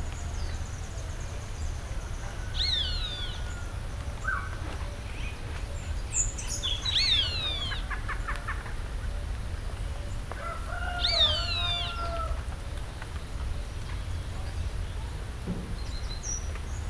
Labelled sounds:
Roadside Hawk (Rupornis magnirostris)
- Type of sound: song